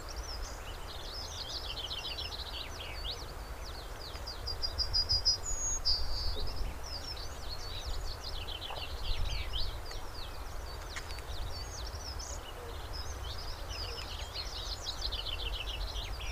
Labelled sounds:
Yellowhammer (Emberiza citrinella)
- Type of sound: song